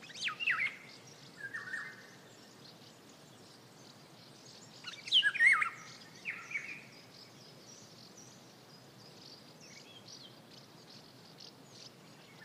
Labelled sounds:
Eurasian Golden Oriole (Oriolus oriolus)